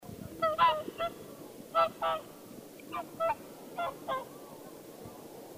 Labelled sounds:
Tundra Swan (Cygnus columbianus)
- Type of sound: call
- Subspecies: bewickii
- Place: Ouse Washes, Cambridgeshire, United Kingdom
- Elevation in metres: 0
- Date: 2010-12-06 12:00